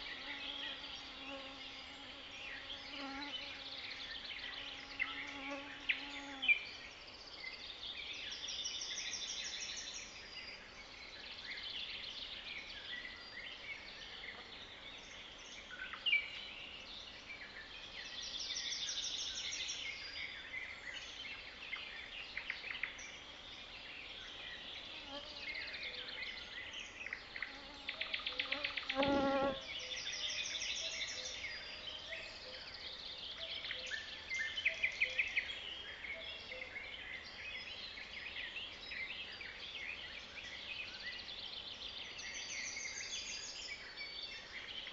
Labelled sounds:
Yellowhammer (Emberiza citrinella)
- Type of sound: song